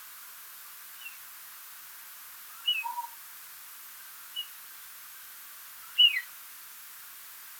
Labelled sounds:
Eurasian Oystercatcher (Haematopus ostralegus)
- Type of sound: flight call
- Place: Summer Lane (near Wirksworth), Derbyshire, England, United Kingdom
- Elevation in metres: 140
- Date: 2018-09-24 21:30
- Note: Recorded on Wildlife Acoustics SM2 fitted with DIY reflector Amplified and noise-reduction applied